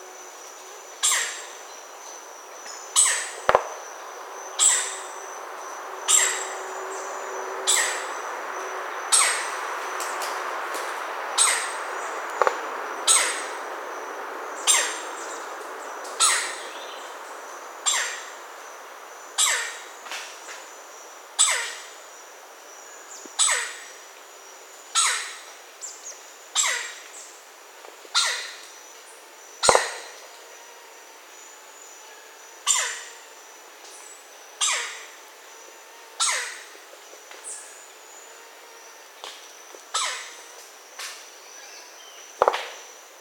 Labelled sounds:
Red-necked Woodpecker (Campephilus rubricollis)
- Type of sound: call